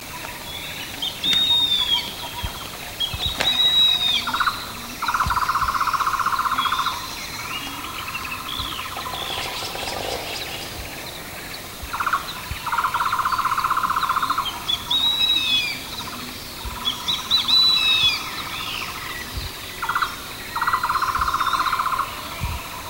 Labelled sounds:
Javan Hawk-Eagle (Nisaetus bartelsi)
- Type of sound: call
- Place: Licin, Banyuwangi, Jawa Timur, Indonesia
- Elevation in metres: 900
- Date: 1990-06-26 05:50
- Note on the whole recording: juvenile bird, perched